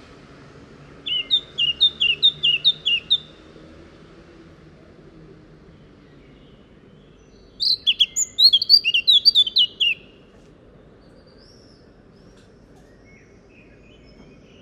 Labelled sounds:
Eurasian Blackcap (Sylvia atricapilla)
- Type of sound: song